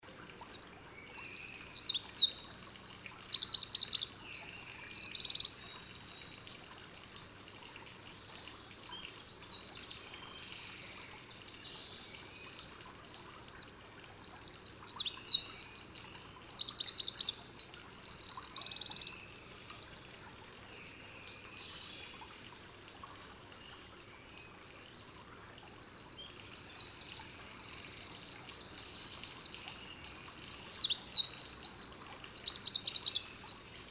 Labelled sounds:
Eurasian Wren (Troglodytes troglodytes)
- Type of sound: song
- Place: Torrent de Masquefa, Spain
- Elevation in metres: 180
- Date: 2017-04-30 09:00